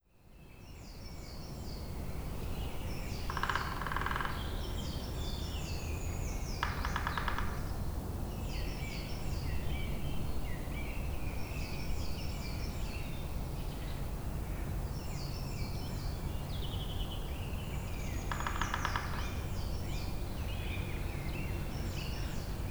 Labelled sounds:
Great Spotted Woodpecker (Dendrocopos major)
- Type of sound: call, drumming
- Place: Bludesch (near Schlins), Feldkirch District, Vorarlberg, Austria
- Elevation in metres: 550
- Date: 2024-03-11 10:15
- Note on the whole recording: vollständige Ruf-Trommel-Serie